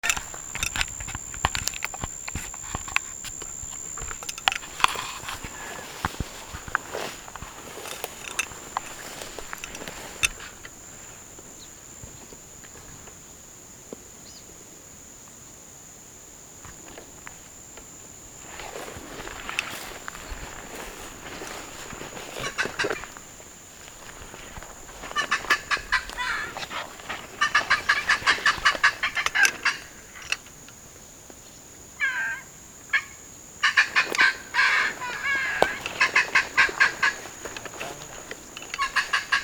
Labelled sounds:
Red-throated Caracara (Ibycter americanus)
- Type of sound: call
- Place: San Carlos Guaroa, Meta, Colombia
- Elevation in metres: 220
- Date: 2013-10-05 07:30